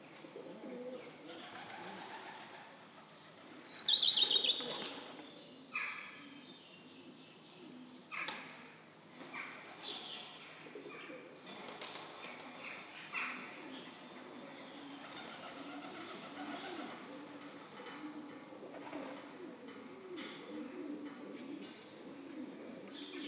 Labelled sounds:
Common Redstart (Phoenicurus phoenicurus)